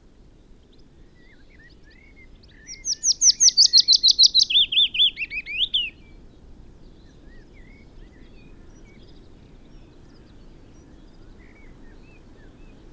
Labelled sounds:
Willow Warbler (Phylloscopus trochilus)
- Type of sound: song